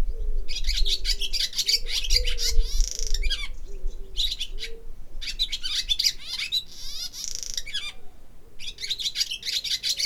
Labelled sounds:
Barn Swallow (Hirundo rustica)
- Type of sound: call